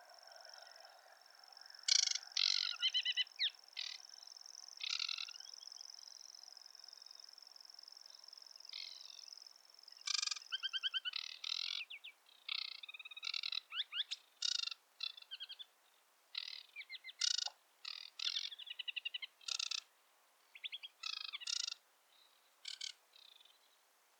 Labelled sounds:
Aquatic Warbler (Acrocephalus paludicola)
- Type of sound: song